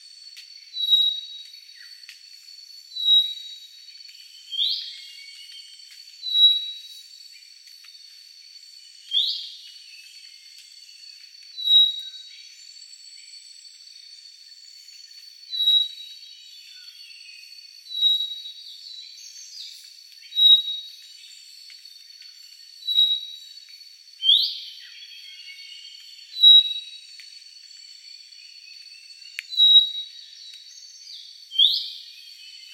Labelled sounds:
White-vented Whistler (Pachycephala homeyeri)
- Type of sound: song
- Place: Libertad (near Buruanga), Aklan, Western Visayas, Philippines
- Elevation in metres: 360
- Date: 2017-05-27 07:00